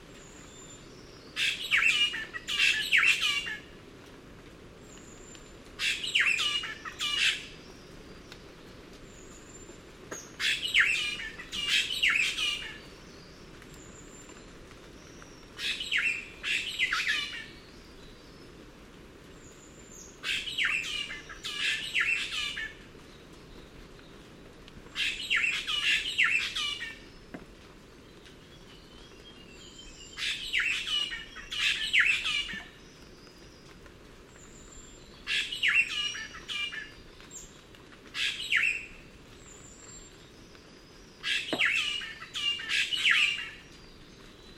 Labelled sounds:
Malia (Malia grata)
- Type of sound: call